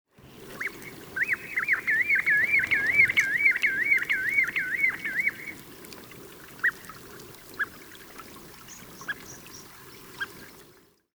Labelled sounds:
Common Ringed Plover (Charadrius hiaticula)
- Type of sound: song
- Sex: male
- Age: adult
- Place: Folldal kommune, Innlandet, Norway
- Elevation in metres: 1000
- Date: 2021-06-01 16:07